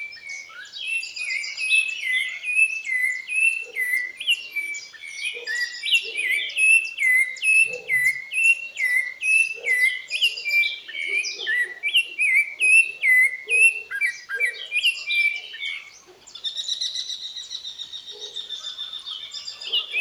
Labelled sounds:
Rufous-bellied Thrush (Turdus rufiventris)
- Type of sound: song